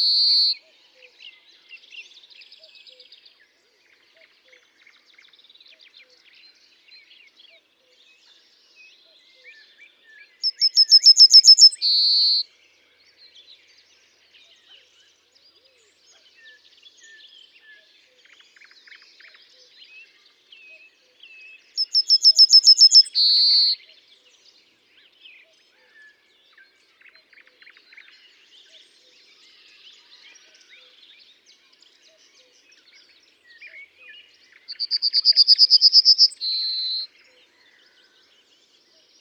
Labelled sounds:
Yellowhammer (Emberiza citrinella)
- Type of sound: song